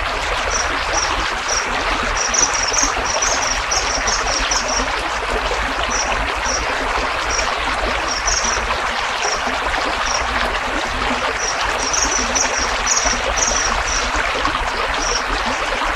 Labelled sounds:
Common Kingfisher (Alcedo atthis)
- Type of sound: call